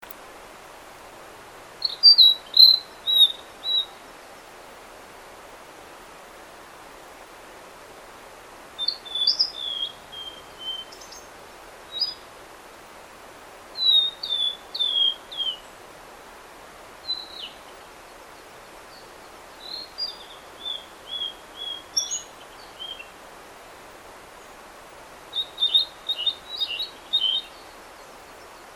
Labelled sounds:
Blue-and-white Flycatcher (Cyanoptila cyanomelana)
- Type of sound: song
- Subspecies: cyanomelana
- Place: Karuizawa forest, Nagano Prefecture, Japan
- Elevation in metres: 950
- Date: 2013-06-02 11:30